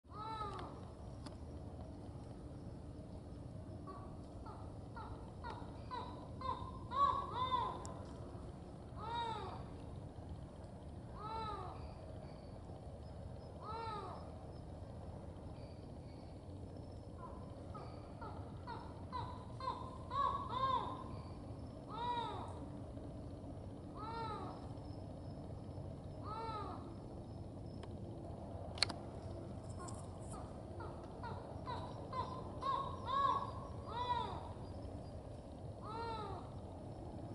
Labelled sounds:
Collared Forest Falcon (Micrastur semitorquatus)
- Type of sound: song
- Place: Bom Princípio, Rio Grande do Sul, Brazil
- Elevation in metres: 220
- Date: 2017-07-31 17:30